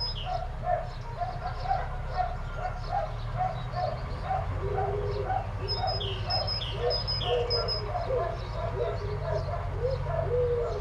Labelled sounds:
Common Wood Pigeon (Columba palumbus)
- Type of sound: song